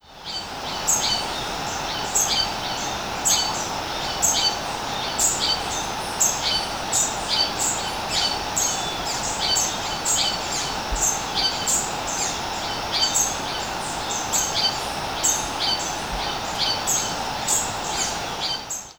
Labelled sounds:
Violet Sabrewing (Campylopterus hemileucurus)
- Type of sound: song
- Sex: male
- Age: adult
- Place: Tapantí National Park, Costa Rica
- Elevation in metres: 1300
- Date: 2020-05-23 09:30